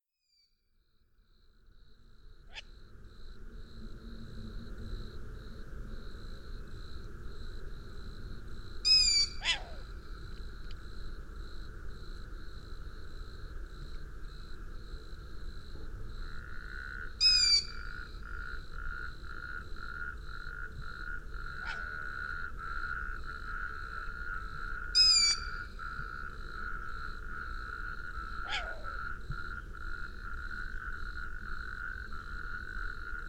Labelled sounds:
Long-eared Owl (Asio otus)
- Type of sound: begging call, call
- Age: adult, nestling
- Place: Garrigues (near Arbeca), Lleida, Catalunya, Spain
- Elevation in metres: 360
- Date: 2020-05-15 23:00